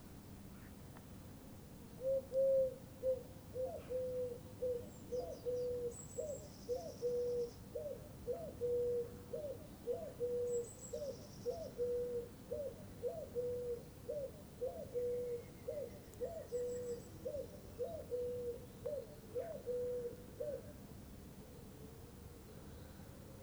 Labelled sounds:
Eurasian Collared Dove (Streptopelia decaocto)
- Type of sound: song
- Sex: male
- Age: adult
- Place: Landerneau, Finistère, Bretagne, France
- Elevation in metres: 70
- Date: 2024-03-17 07:30